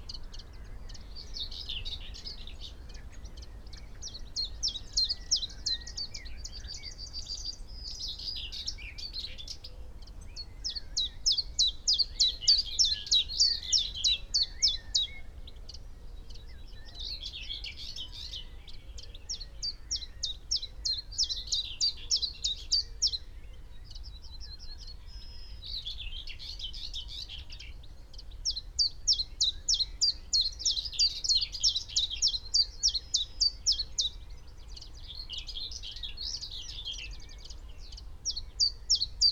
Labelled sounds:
Common Chiffchaff (Phylloscopus collybita)